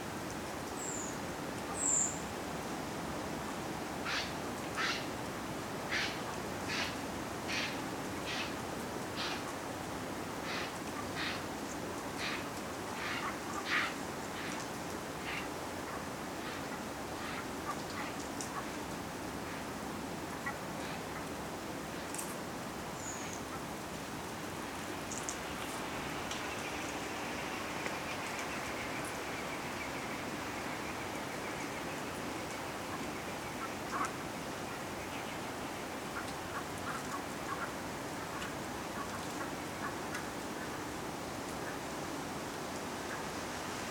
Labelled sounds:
Brant Goose (Branta bernicla)
- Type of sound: nocturnal flight call
- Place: Dunkerque, Nord, Hauts-de-France, France
- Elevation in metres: 10
- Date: 2020-10-12 05:18